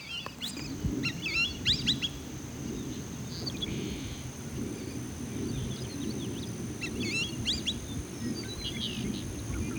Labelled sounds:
Black-bellied Whistling Duck (Dendrocygna autumnalis)
- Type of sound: call
- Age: adult
- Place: Anahuac, Chambers County, Texas, United States
- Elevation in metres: 0
- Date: 2023-05-02 17:46
- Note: Single bird calling from nearby wetland